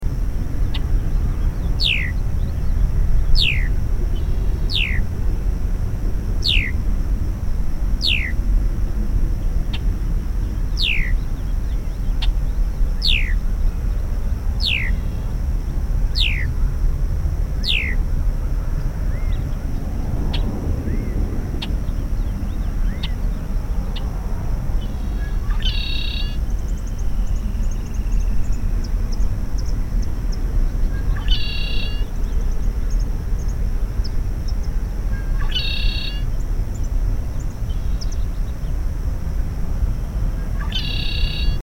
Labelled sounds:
Red-winged Blackbird (Agelaius phoeniceus)
- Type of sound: call, song
- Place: Minatitlan, refineria de SAnta Alejandrina, Veracruz, Mexico
- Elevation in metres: 40
- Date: 2013-03-26 07:30
- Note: Bird seen, male